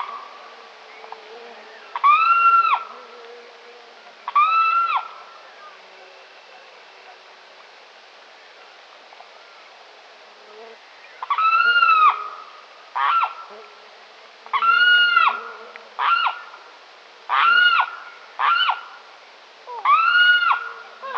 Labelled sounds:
Limpkin (Aramus guarauna)
- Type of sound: song